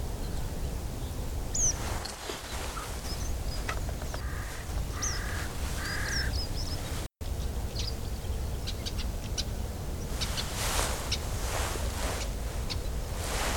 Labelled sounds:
Red-throated Pipit (Anthus cervinus)
- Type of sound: flight call
- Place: Brunehaut, Hainaut, Wallonie, Belgium
- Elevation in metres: 50
- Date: 2020-03-24 09:00